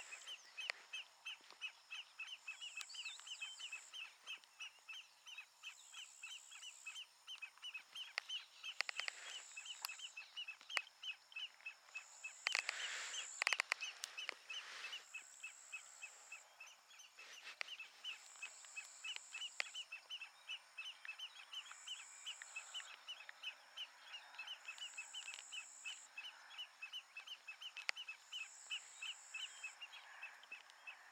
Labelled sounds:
Lesser Yellowlegs (Tringa flavipes)
- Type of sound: alarm call